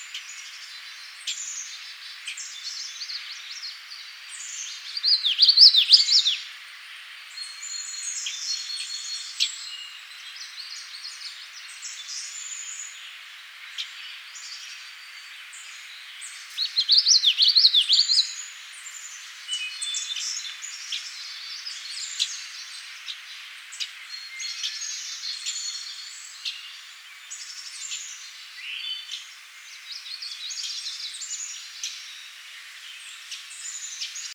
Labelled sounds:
Common Yellowthroat (Geothlypis trichas)